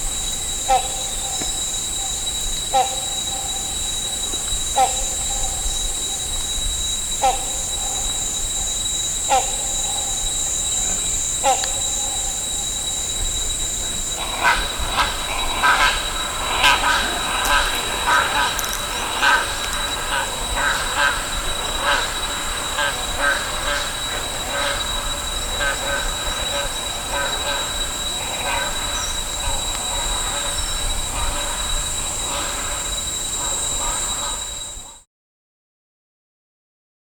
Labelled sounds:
Great Hornbill (Buceros bicornis)
- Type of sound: call